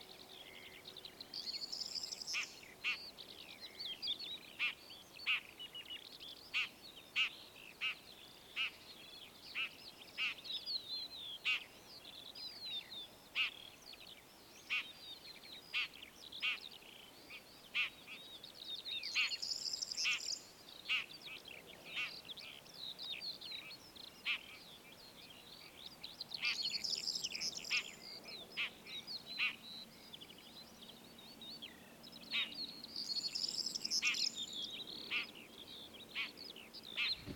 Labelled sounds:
Red-backed Shrike (Lanius collurio)